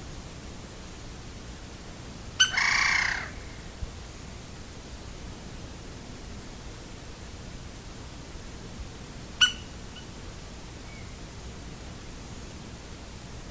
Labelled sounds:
Lineated Woodpecker (Dryocopus lineatus)